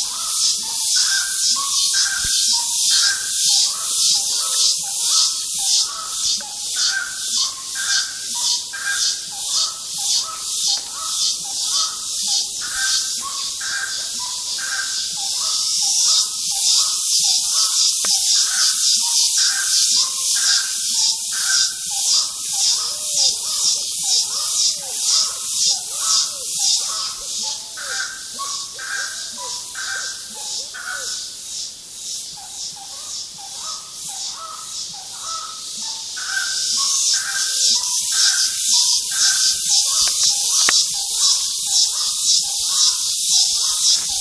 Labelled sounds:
Grey-cowled Wood Rail (Aramides cajaneus)
- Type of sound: song